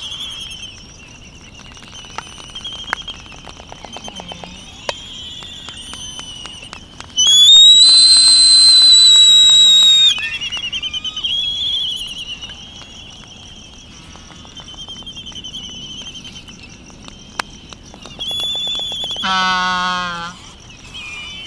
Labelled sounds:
Laysan Albatross (Phoebastria immutabilis)